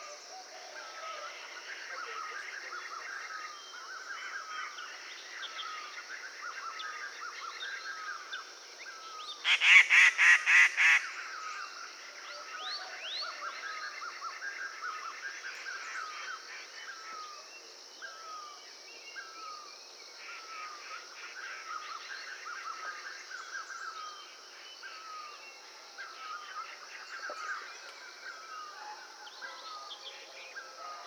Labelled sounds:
Grey Treepie (Dendrocitta formosae)
- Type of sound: call